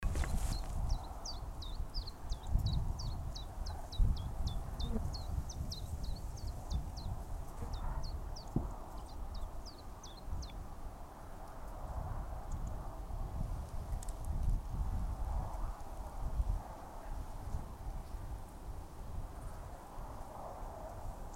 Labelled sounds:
Common Chiffchaff (Phylloscopus collybita)
- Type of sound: song
- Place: Aiguamolls de l'Alt Empordà (near Sant Pere Pescador), Girona, Catalonia, Spain
- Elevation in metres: 0
- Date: 2014-10-24 12:00